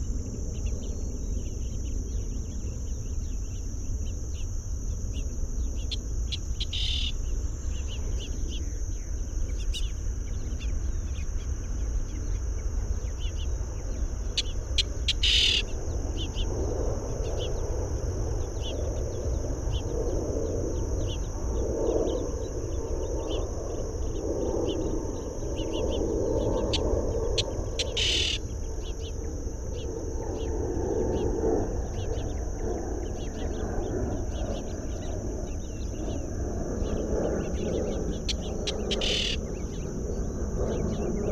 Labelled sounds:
Aztec Rail (Rallus tenuirostris)
- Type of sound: song